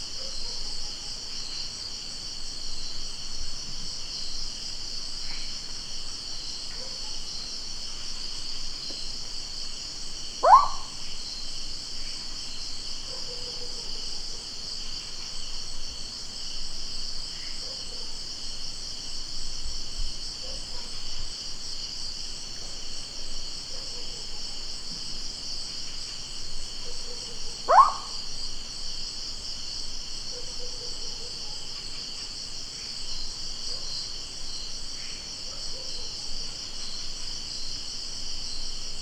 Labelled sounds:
Sunda Scops Owl (Otus lempiji)
- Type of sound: song